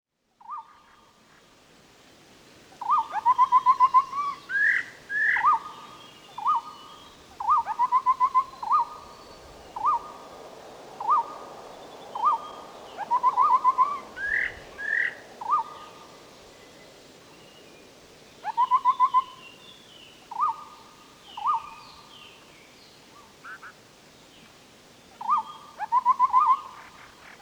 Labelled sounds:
White-browed Scimitar Babbler (Pomatorhinus schisticeps)
- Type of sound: song
- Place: Mount Lang Bian, Vietnam
- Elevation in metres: 2000